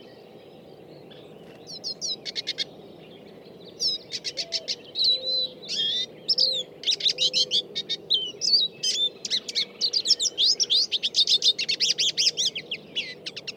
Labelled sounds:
Lesser Goldfinch (Spinus psaltria)
- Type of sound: song